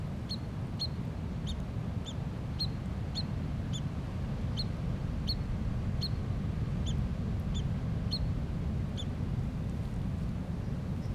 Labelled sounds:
Spotted Sandpiper (Actitis macularius)
- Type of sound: alarm call
- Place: Petrolia, Humboldt County, California, United States
- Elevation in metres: 0
- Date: 2015-07-04 10:01